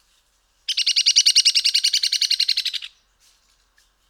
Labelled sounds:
Ladder-backed Woodpecker (Dryobates scalaris)
- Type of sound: call
- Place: Mx, Distrito Federal, Lomas de Bezares, Calle Colina, Mexico
- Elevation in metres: 2400
- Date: 2019-04-14 08:30
- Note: wildtronic mono amplified Tascam DR05